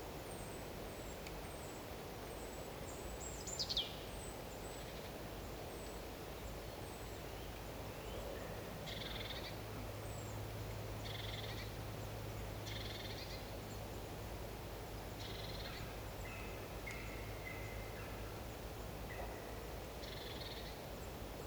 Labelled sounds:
Great Tit (Parus major)
- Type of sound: call